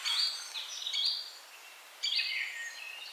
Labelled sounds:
Green Sandpiper (Tringa ochropus)
- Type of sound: alarm call
- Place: Noteć Forest, Greater Poland Voivodeship, Poland
- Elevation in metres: 70
- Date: 2022-06-15 18:25